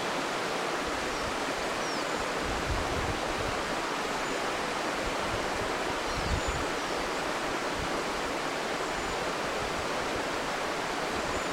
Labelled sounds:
Luzon Water Redstart (Phoenicurus bicolor)
- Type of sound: song